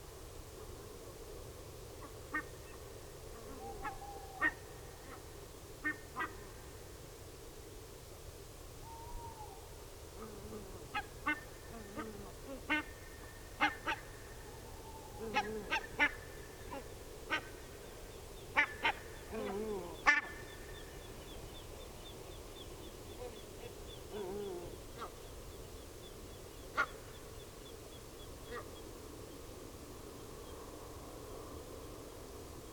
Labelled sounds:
Barnacle Goose (Branta leucopsis)
- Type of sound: flight call, nocturnal flight call
- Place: Tjele, Viborg Municipality, Central Denmark Region, Denmark
- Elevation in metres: 10
- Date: 2022-12-24 00:30